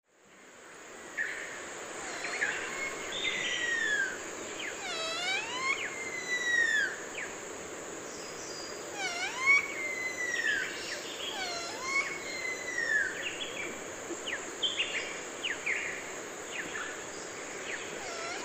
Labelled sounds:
Mao (Gymnomyza samoensis)
- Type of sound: song
- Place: Upolu, Vaisigano Valley, Afiamalu area, Western Samoa
- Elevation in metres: 700
- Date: 2012-07-18 09:11